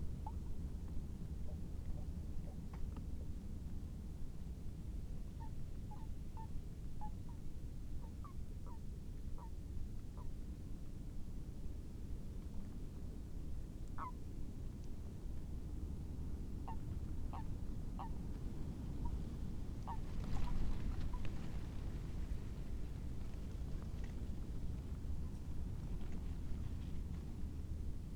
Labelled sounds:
Common Toad (Bufo bufo)
- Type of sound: advertisement call